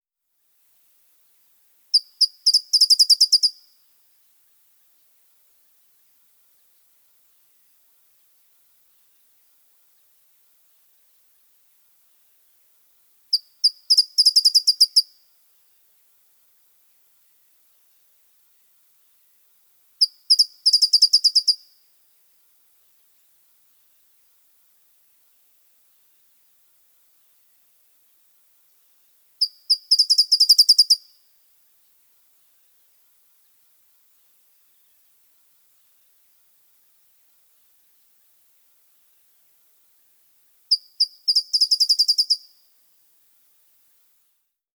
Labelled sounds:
California Towhee (Melozone crissalis)
- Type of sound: song
- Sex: male
- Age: adult
- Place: Proctor Valley Rd, San Diego County, California, United States
- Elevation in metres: 170
- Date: 2023-05-15 07:20